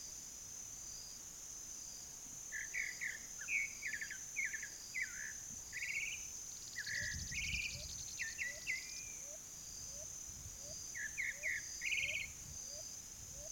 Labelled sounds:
Tropical Mockingbird (Mimus gilvus)
- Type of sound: song